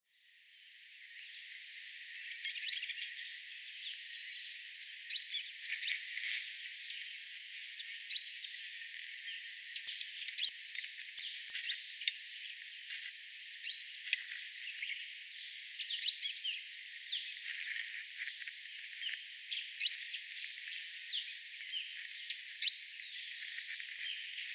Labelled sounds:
African Blue Flycatcher (Elminia longicauda)
- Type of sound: call, song
- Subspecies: teresita
- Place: Gwassi Hills, Kenya
- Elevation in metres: 2100
- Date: 2015-10-28 11:45